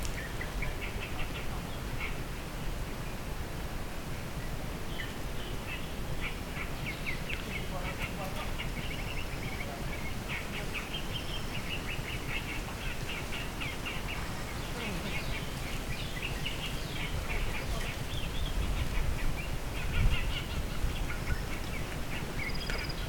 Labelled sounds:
Cook Reed Warbler (Acrocephalus kerearako)
- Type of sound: song
- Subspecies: kerearako
- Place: Lake Tiriara, Mangaia, Puna Veitatei, Cook Islands, New Zealand
- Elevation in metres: 10
- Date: 2017-03-13 12:00
- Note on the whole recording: A small lake occupies the southern part of Mangaia creating a freshwater marsh with reeds worthy of any Reed-Warbler. This bird was singing from the cover of reed beds in the lake